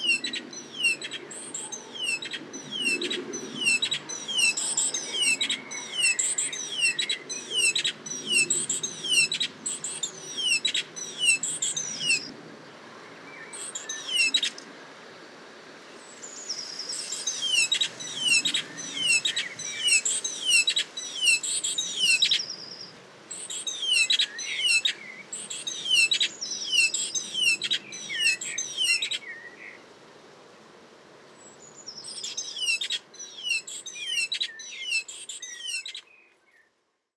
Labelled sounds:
Great Tit (Parus major)